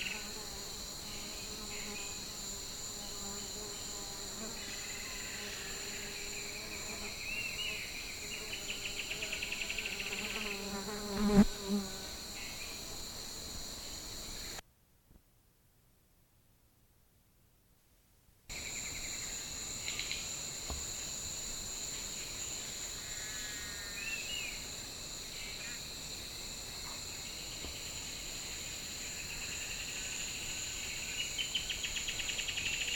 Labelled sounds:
Pygmy Antwren (Myrmotherula brachyura)